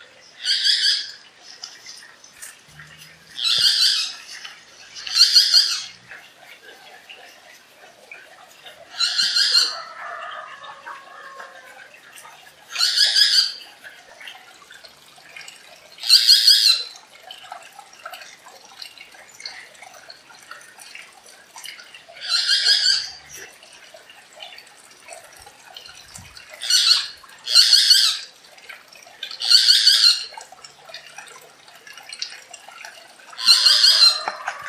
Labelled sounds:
Boat-billed Flycatcher (Megarynchus pitangua)
- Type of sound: song
- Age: adult
- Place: Reserva do Setor Sítio de Recreio Caraíbas-Goiânia, Goiás, Brazil
- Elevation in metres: 750
- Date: 2021-12-09 14:33